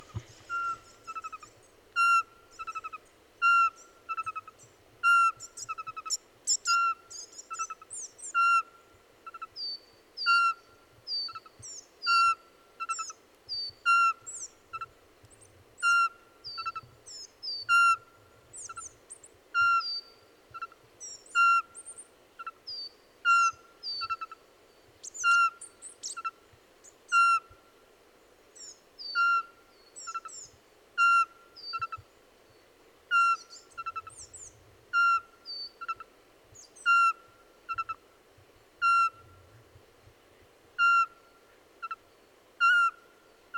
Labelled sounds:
Eurasian Pygmy Owl (Glaucidium passerinum)
- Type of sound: song
- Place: Oberallgäu (near Oberstdorf), Schwaben, Bayern, Germany
- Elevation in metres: 1000
- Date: 2015-03-23 18:10